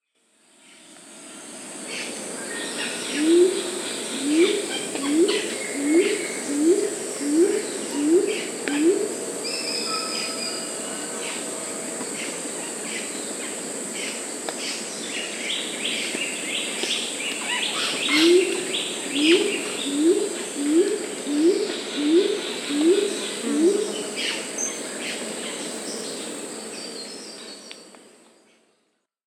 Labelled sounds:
Superb Fruit Dove (Ptilinopus superbus)
- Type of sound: song
- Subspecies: superbus
- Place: Cow Bay, Douglas Shire, Queensland, Australia
- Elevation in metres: 50
- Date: 2017-01-18 08:30